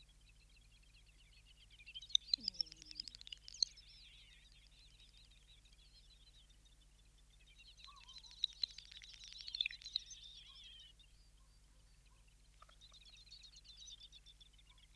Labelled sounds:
Great Snipe (Gallinago media)